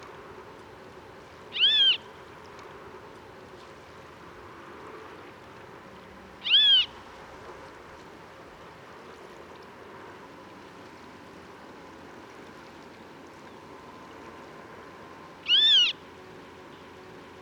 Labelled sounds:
Western Marsh Harrier (Circus aeruginosus)
- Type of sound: call
- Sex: female
- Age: adult
- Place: Rødbyhavn, Denmark
- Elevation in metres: 0
- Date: 2009-04-14 11:00